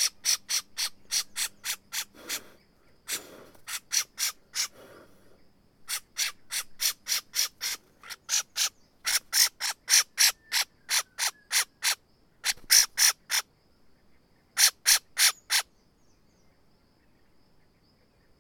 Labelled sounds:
Pale-breasted Thrush (Turdus leucomelas)
- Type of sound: distress call